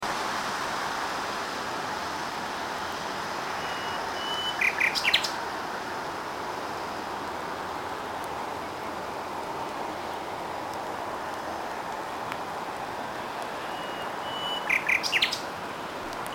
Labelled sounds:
Common Nightingale (Luscinia megarhynchos)
- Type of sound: song
- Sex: male
- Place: Linköping, Linköping Municipality, Östergötlands län, Sweden
- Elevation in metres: 40
- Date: 2022-05-19 21:00
- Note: Bird not visible, hidden in tall thick bushes, between a big field and a trafficked, relatively noisy street. Audio captured with a DSLR camera and a shotgun microphone. No alterations were performed on the audio track